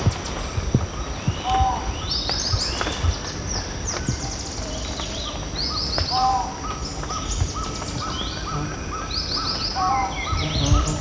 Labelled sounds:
Broad-billed Motmot (Electron platyrhynchum)
- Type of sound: call
- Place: Cocha Cashu Biological Station, Manu National Park, Peru
- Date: 2001-08-24
- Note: three calls, canopy flock calls/ songs in background. Habitat: Evergreen lowland forest, Flood plain forest. Ref: CC4A42